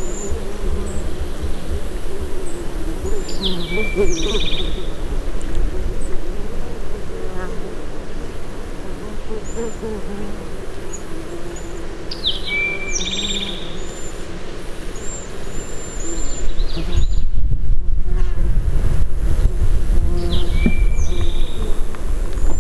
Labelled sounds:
Eastern Towhee (Pipilo erythrophthalmus)